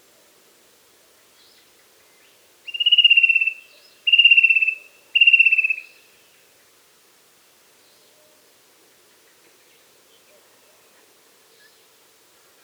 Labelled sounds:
Fan-tailed Cuckoo (Cacomantis flabelliformis)
- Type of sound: song